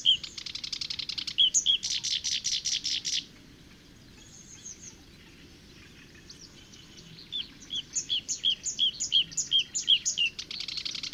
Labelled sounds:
Black-browed Reed Warbler (Acrocephalus bistrigiceps)
- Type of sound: song